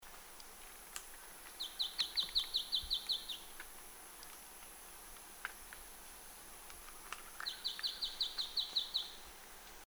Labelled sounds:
Tropical Gnatcatcher (Polioptila plumbea)
- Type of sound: song
- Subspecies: parvirostris
- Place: Parque estadual Chandless, State of Acre, Brazil
- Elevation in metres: 180
- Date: 2019-05-07 11:00